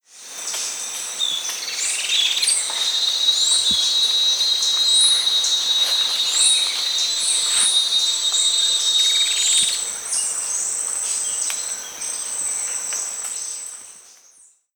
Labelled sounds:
Spot-throated Woodcreeper (Certhiasomus stictolaemus)
- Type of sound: song
- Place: Roura, Montagne des Chevaux, French Guiana
- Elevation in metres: 110
- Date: 2020-04-14 11:00